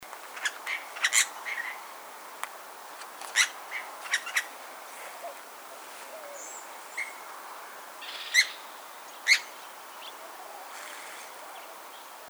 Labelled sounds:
Nutting's Flycatcher (Myiarchus nuttingi)
- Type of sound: call
- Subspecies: inquietus
- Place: Oaxaca, El Yagul Ruins, Mexico
- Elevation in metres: 1700
- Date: 2016-01-18 10:00
- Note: Response to playback from a bird (probably the same one as in XC301234 ) in arid deciduous thorn scrub. The M. cinerascens from XC301232 had been chasing these birds around